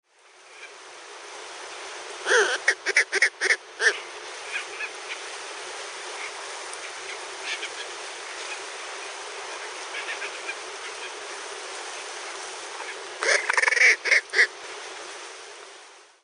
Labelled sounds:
Red-tailed Tropicbird (Phaethon rubricauda)
- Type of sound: begging call
- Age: juvenile
- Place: Honeymoon Island, Aitutaki, Cook Islands, New Zealand
- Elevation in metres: 0
- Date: 2012-07-23 11:30
- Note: Same bird as XC 110869. Downy Chick begging for food from a recently arrived adult bird sitting right in front of it but showing no inclination to feed it . Recording equipment: Nikon coolpix AW100